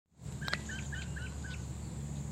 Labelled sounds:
Grey-headed Woodpecker (Picus canus)
- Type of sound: call
- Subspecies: robinsoni
- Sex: female
- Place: Gunung Brinchang, Cameron Highlands, Pahang, Malaysia
- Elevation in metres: 2000
- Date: 2015-02-15 08:30